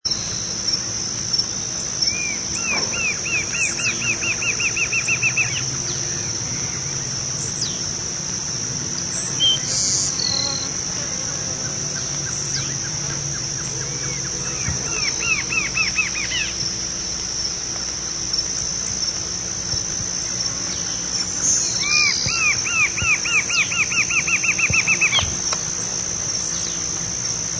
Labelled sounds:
Rufous-winged Antshrike (Thamnophilus torquatus)
- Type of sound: song
- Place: Serra da Passira, Passira, Pernambuco, Brazil
- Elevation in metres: 171
- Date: 2006-08-06 05:55